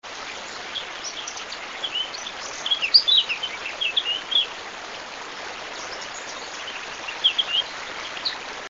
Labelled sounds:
Eurasian Blackcap (Sylvia atricapilla)
- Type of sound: song
- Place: Domaine du Rey, Lignairolles, France
- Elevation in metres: 200
- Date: 2008-05-22
- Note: Next to a river, possible Blackcap? ID confirmed by Jacques Girard